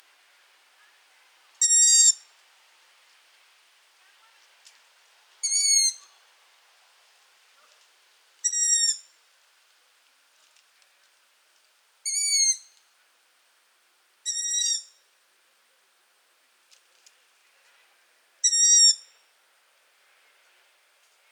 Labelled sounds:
Long-eared Owl (Asio otus)
- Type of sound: begging call
- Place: Ost Park (near Frankfurt am Main), Darmstadt, Hessen, Germany
- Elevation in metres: 100
- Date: 2022-07-10 22:30